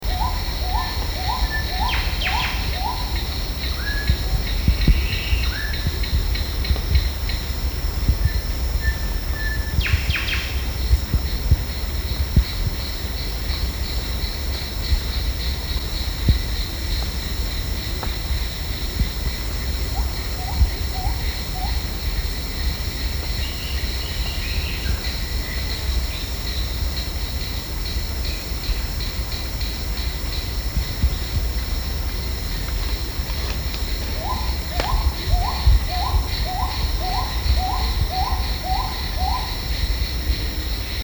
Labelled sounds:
Amboyna Cuckoo-Dove (Macropygia amboinensis)
- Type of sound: song
- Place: Manus Island, Papua New Guinea
- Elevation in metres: 70